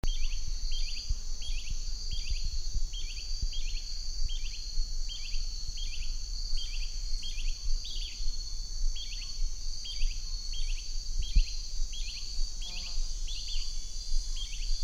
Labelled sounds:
Yellow-throated Flycatcher (Conopias parvus)
- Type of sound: song
- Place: Manaus, Amazonas, Brazil
- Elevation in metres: 120
- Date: 2011-01-23 08:30